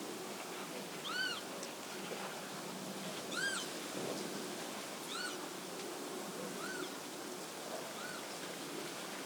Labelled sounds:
Northern Lapwing (Vanellus vanellus)
- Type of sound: call, flight call
- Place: Knott End-on-Sea, Fylde, Lancashire, England, United Kingdom
- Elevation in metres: 0
- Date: 2020-10-14 12:21